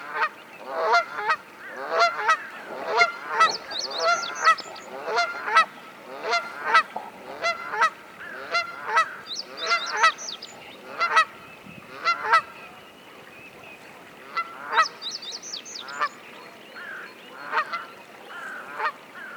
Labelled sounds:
Canada Goose (Branta canadensis)
- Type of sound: call
- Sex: female, male
- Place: Hüttensee, Celle (near Winsen (Aller)), Niedersachsen, Germany
- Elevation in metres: 40
- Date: 2019-03-22 07:00